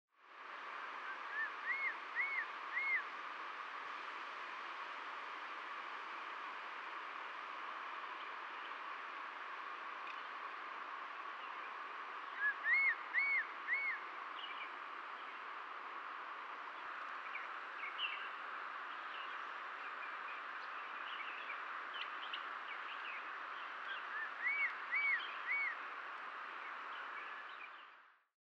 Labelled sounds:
Crested Serpent Eagle (Spilornis cheela)